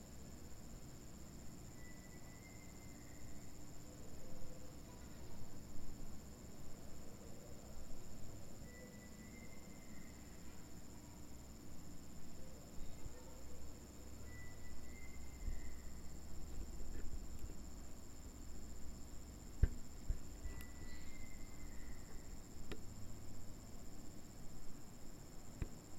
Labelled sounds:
Pheasant Cuckoo (Dromococcyx phasianellus)
- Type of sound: song
- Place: Quebrada La Honda, Arboleda del Campestre, Ibagué, Tolima, Colombia
- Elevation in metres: 900
- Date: 2016-11-21 22:30